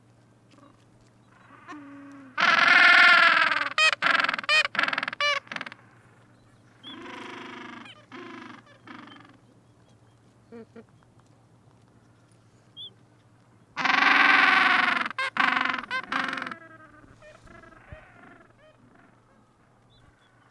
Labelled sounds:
Gentoo Penguin (Pygoscelis papua)
- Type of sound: call
- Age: adult
- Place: Cuverville Island, Antarctic Peninsula, Antarctica
- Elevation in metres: 0
- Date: 2017-01-17 12:00